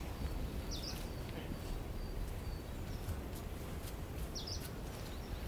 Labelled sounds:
Hume's Leaf Warbler (Phylloscopus humei)
- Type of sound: call
- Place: Katwijk aan Zee, Katwijk, Zuid-Holland, Netherlands
- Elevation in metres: 0
- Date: 2018-12-27 12:27